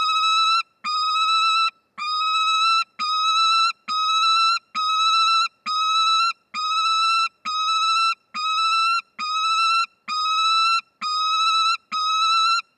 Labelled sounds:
Peregrine Falcon (Falco peregrinus)
- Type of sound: call